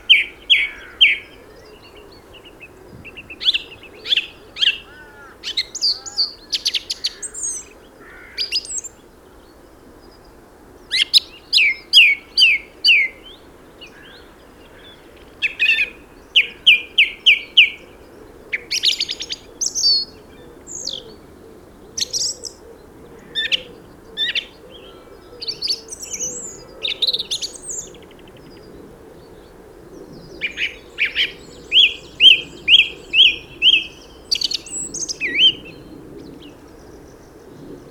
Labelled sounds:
Song Thrush (Turdus philomelos)
- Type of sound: song